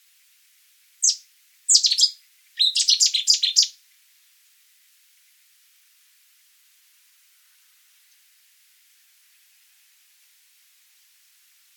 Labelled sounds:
Cetti's Warbler (Cettia cetti)
- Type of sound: song
- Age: juvenile
- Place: Etang du Bagnes, Languedoc-Rousillon, France
- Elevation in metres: 0
- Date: 2021-10-05 11:30